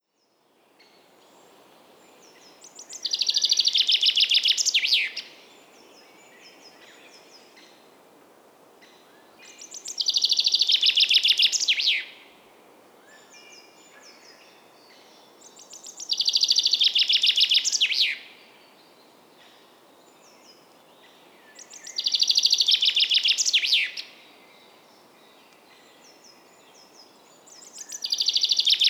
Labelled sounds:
Common Chaffinch (Fringilla coelebs)
- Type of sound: song
- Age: adult
- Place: Gmina Wyry (near Wyry), Powiat mikołowski, śląskie, Poland
- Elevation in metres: 260
- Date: 2024-04-08 18:30